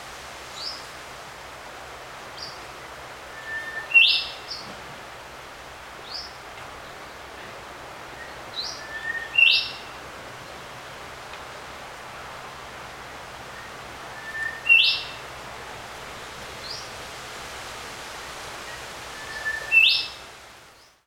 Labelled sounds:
Mangrove Whistler (Pachycephala cinerea)
- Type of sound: song